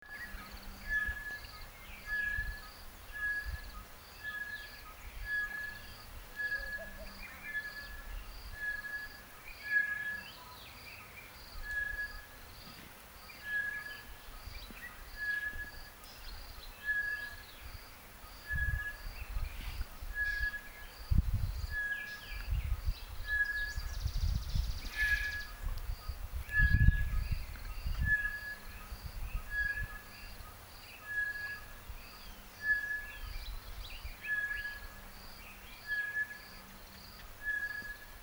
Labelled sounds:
Southern Boubou (Laniarius ferrugineus)
- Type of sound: call
- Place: Roodeplaatdam NR, Pretoria, Gauteng, South Africa
- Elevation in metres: 1200
- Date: 2018-11-22 10:30